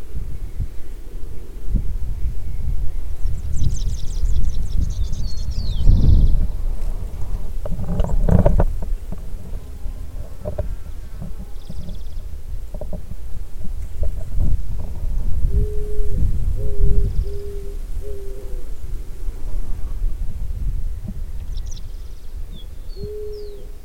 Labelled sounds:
Greater Yellow Finch (Sicalis auriventris)
- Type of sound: song